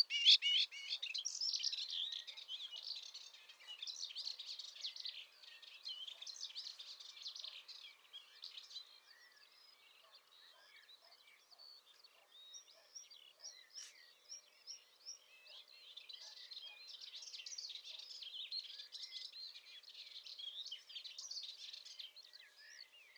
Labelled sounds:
Melodious Warbler (Hippolais polyglotta)
- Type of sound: song